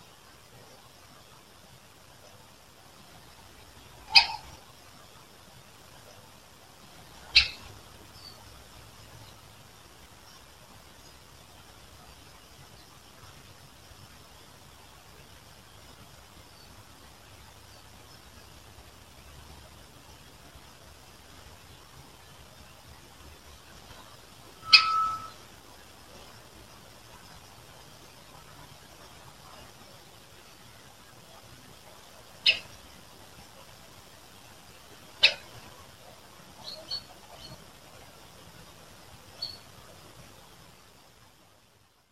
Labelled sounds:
Syrian Woodpecker (Dendrocopos syriacus)
- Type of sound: call
- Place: Strelcha, Strelcha, Pazardzik, Bulgaria
- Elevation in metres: 480
- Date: 2015-11-24 14:05